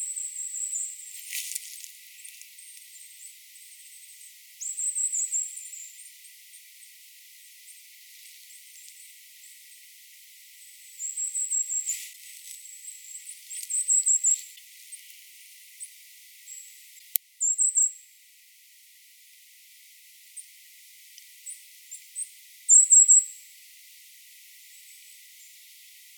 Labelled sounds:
Goldcrest (Regulus regulus)
- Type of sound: call